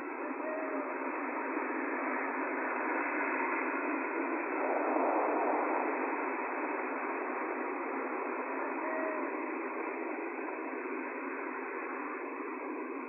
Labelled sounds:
Eurasian Collared Dove (Streptopelia decaocto)
- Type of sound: song